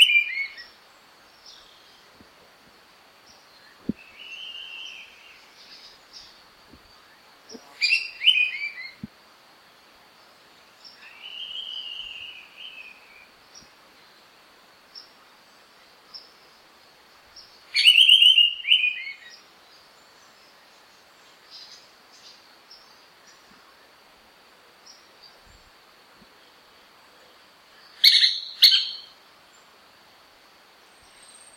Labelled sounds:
Bright-rumped Attila (Attila spadiceus)